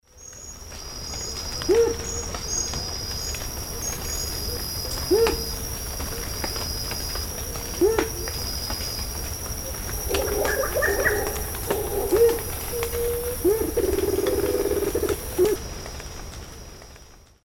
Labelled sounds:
Whooping Motmot (Momotus subrufescens)
- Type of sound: song
- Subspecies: argenticinctus
- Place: Manabí: "Tito Santos Biological Station", Ecuador
- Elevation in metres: 50
- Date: 2002-05-14 18:25